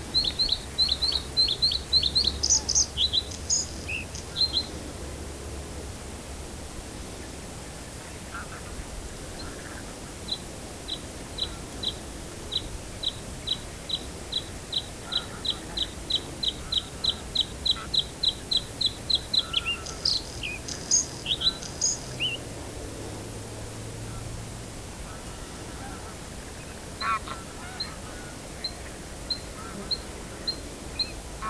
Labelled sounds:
Bluethroat (Luscinia svecica)
- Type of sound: song